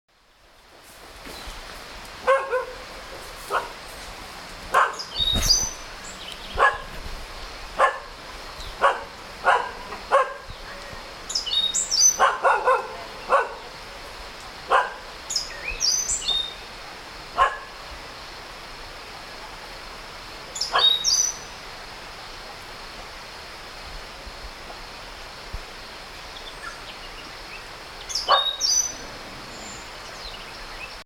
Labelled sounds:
Orange-billed Nightingale-Thrush (Catharus aurantiirostris)
- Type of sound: song
- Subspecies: melpomene
- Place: Fince de Santa Theresa del Mogoton, Nueva Segovia, Nicaragua
- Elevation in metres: 1500
- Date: 2016-06-03 09:00
- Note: Bird was subsequently taped in and netted to confirm identification. Singing in thick brush at the edge of Pine-Oak forest. Recording is, unfortunately, made worse by the dogs barking in the background